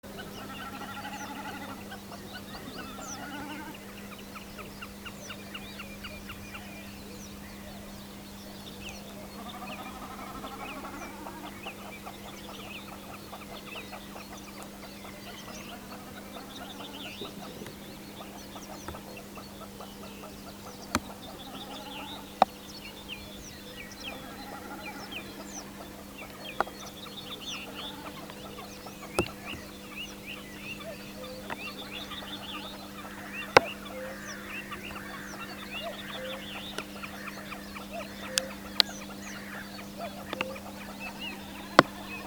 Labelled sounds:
Common Snipe (Gallinago gallinago)
- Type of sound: call, flight call, song
- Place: Petropavlovo, Kilemarskiy Rayon, Respublika Mariy El, Russian Federation
- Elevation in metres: 90
- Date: 2019-05-05 06:30